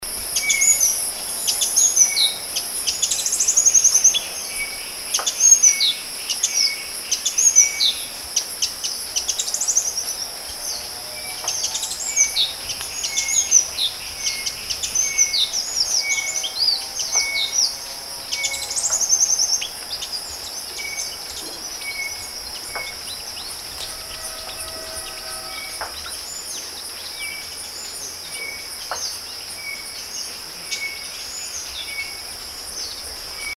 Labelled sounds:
Cameroon Sunbird (Cyanomitra oritis)
- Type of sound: call
- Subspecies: bansoensis
- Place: Njotin agricultural fields 1, Njotin, Cameroon
- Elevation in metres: 2300
- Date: 2012-04-05